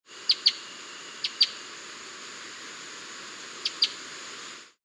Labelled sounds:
Guianan Tyrannulet (Zimmerius acer)